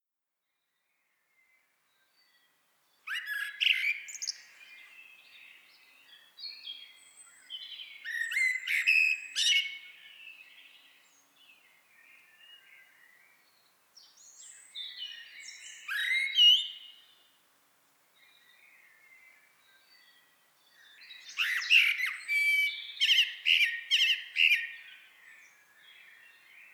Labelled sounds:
Common Blackbird (Turdus merula)
- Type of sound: song
- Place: Essen-Werden, Ruhrgebiet, Nordrhein-Westfalen, Germany
- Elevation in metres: 70
- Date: 2018-03-10 05:54